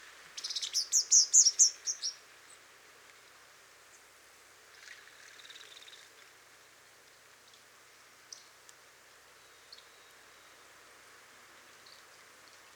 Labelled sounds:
Pine Bunting (Emberiza leucocephalos)
- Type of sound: alarm call, call, flight call
- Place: Tosontsengel, Zavkhan, Mongolia
- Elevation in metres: 2100
- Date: 2022-09-07 14:00